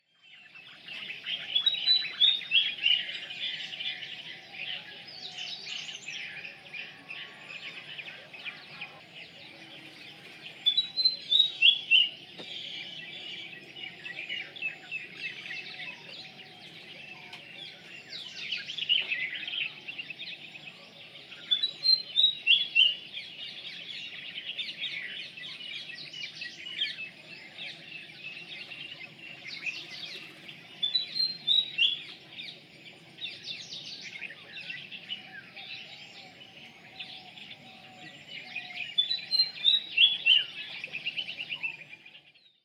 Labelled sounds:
White-browed Fantail (Rhipidura aureola)
- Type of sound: song
- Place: Yala National Park, Sri Lanka
- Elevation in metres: 20
- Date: 2014-05-29 08:30